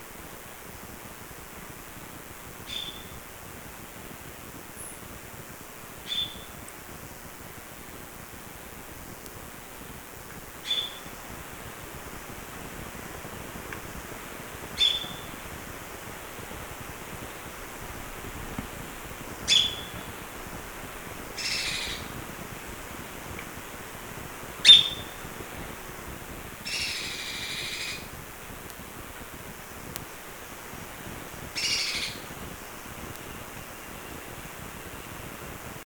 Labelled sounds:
Zeledon's Antbird (Percnostola zeledoni)